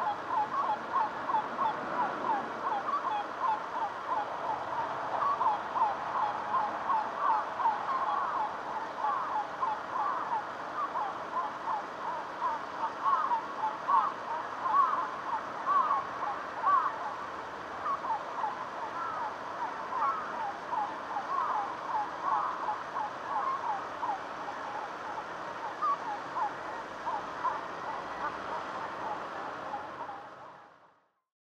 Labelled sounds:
Slaty-backed Gull (Larus schistisagus)